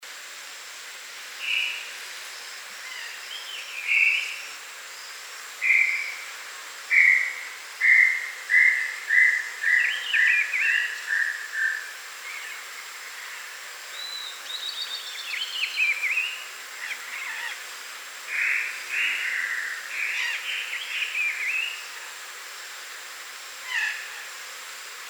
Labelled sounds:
Tataupa Tinamou (Crypturellus tataupa)
- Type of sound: song
- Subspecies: tataupa
- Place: Cristalino Jungle Lodge, MT, Brazil
- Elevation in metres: 250
- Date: 2003-04-05 08:17
- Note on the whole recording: Semi-deciduous forest on rocky hill